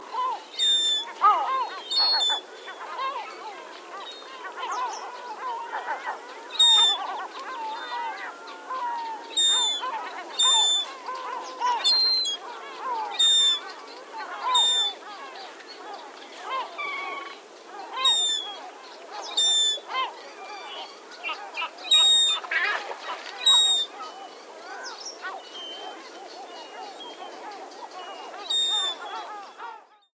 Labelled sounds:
Yellow-legged Gull (Larus michahellis)
- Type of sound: begging call
- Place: Chablais de Cudrefin, VD, Switzerland
- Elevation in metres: 420
- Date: 2017-07-06 10:00
- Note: various calls from adult birds, as well